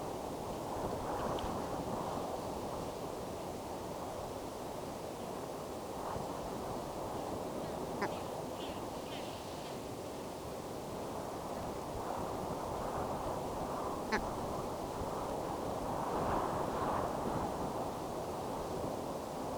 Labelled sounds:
Great Skua (Stercorarius skua)